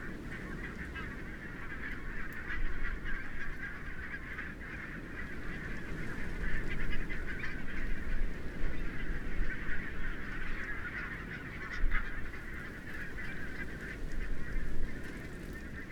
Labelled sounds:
Barnacle Goose (Branta leucopsis)